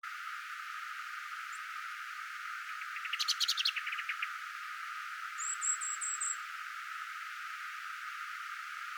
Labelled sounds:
Common Blackbird (Turdus merula)
- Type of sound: alarm call
- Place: Elbrusskiy rayon, Kabardino-Balkarskaya Republits, Russian Federation
- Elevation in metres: 1500
- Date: 2016-10-13 10:00